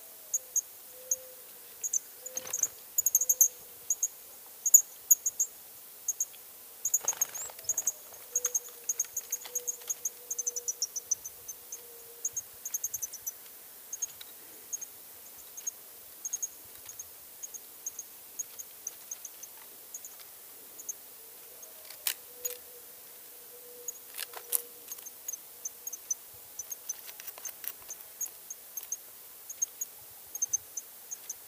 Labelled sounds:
Black-throated Sparrow (Amphispiza bilineata)
- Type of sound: call